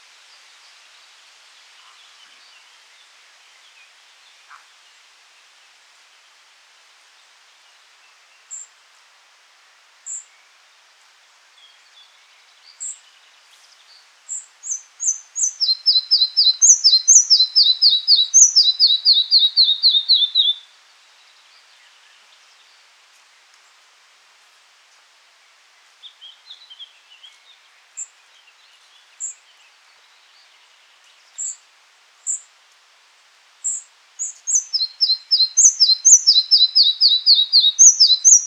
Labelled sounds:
Red-breasted Flycatcher (Ficedula parva)
- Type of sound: song